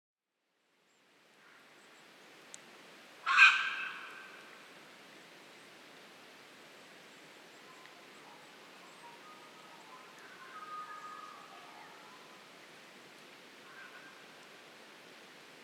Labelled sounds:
Red Wattlebird (Anthochaera carunculata)
- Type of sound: call
- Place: Enfield State Forest, New South Wales, Australia
- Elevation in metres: 1100
- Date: 2020-06-26 07:00